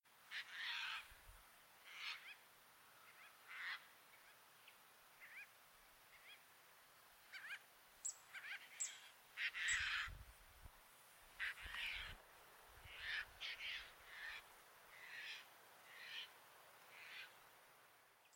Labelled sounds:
Caspian Tern (Hydroprogne caspia)
- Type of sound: call
- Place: Langue de Barbarie NP, Saint-Louis, Senegal
- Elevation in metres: 1
- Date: 2015-06-19 18:30